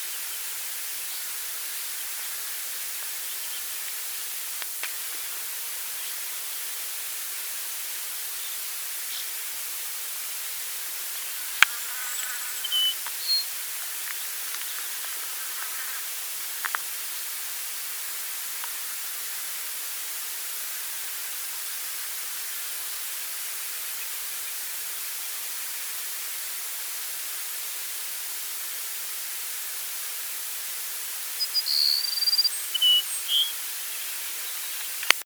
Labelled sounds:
Cassin's Sparrow (Peucaea cassinii)
- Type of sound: song